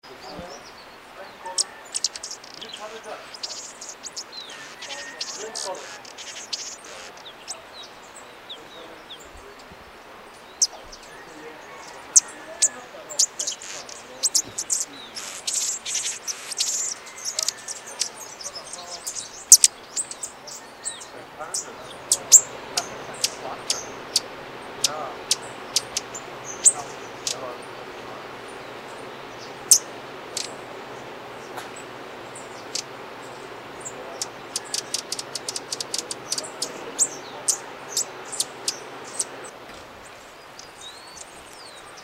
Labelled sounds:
Lesser Violetear (Colibri cyanotus)
- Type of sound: song
- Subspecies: cabanidis
- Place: Sevegre Lodge, San Gerardo de Dota, Costa Rica
- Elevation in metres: 1500
- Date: 2012-06-30